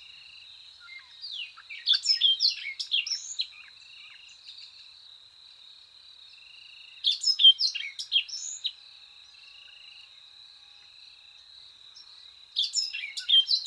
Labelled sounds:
Orange-billed Nightingale-Thrush (Catharus aurantiirostris)
- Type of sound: song